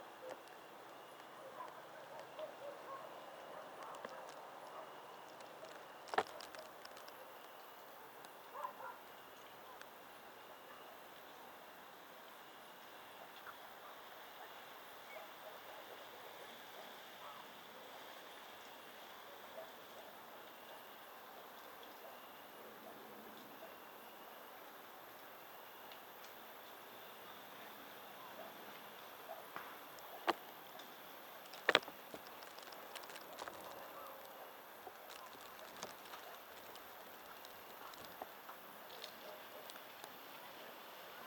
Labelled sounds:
Eurasian Bittern (Botaurus stellaris)
- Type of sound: nocturnal flight call